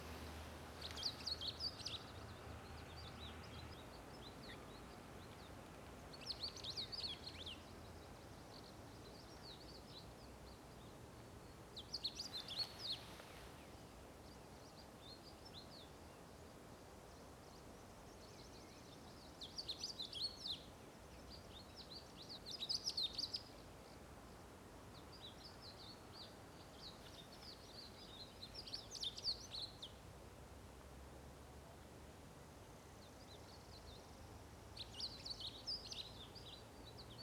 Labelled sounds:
Crimson-browed Finch (Carpodacus subhimachalus)
- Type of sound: song
- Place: Balang Shan, Wolong, Sichuan, China
- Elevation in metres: 3600
- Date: 2022-06-14 19:07